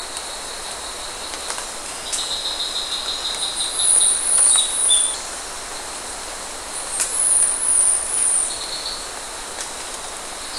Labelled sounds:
Pectoral Sparrow (Arremon taciturnus)
- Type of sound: song
- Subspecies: taciturnus
- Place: Lower escalera, Bolivar 200 -, Venezuela
- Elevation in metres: 1000
- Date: 2002-07-26 05:30